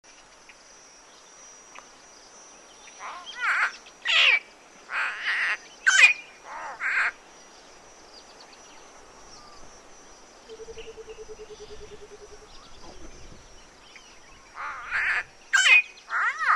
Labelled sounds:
Splendid Starling (Lamprotornis splendidus)
- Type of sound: song
- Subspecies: splendidus
- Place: potato farmlands NW of Lk Mburo NP, Uganda
- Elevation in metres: 1320
- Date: 2015-09-12 13:01